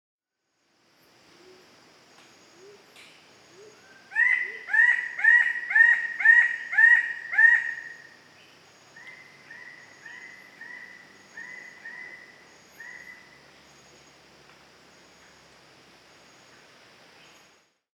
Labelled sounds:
Red Bird-of-paradise (Paradisaea rubra)
- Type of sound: song
- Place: Kota Waisai, Kabupaten Raja Ampat, Papua Barat, Indonesia
- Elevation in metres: 30
- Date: 2019-08-27 08:00